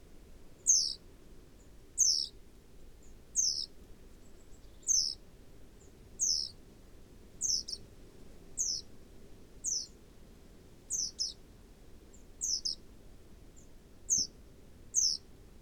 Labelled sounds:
Great Tit (Parus major)
- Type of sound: call